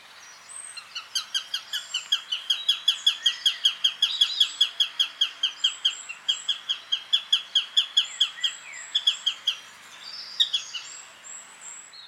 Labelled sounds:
Eurasian Sparrowhawk (Accipiter nisus)
- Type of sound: song
- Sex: male
- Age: adult
- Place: Kreisfreie Stadt Köln (near Cologne), Cologne, North Rhine-Westphalia, Germany
- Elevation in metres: 50
- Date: 2022-05-02 10:00